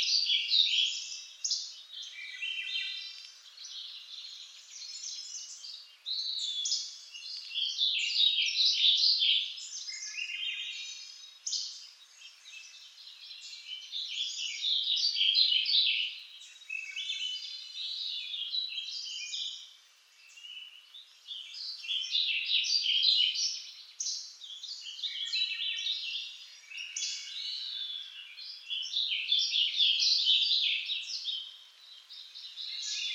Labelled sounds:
Warbling Vireo (Vireo gilvus)
- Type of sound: song